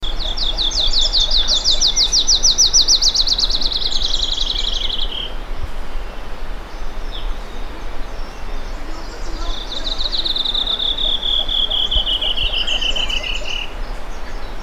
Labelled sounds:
Stripe-throated Jery (Neomixis striatigula)
- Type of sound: song
- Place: Antsirabe, Sambava, Antsiranana Province, Madagascar
- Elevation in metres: 480
- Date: 2020-10-20 09:20